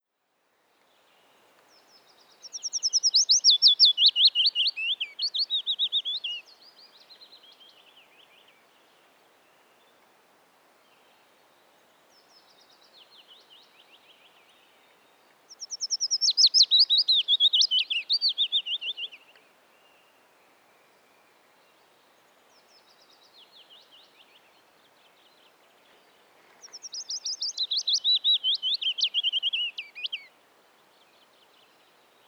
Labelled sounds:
Willow Warbler (Phylloscopus trochilus)
- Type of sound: song
- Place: Vihtra, Põhja-Pärnumaa Rural Municipality, Pärnu County, Estonia
- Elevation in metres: 30
- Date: 2022-05-23 05:00